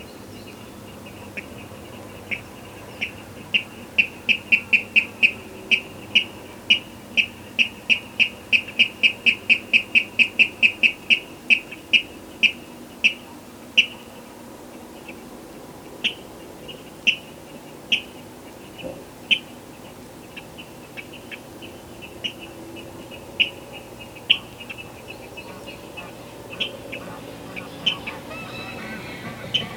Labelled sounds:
Water Rail (Rallus aquaticus)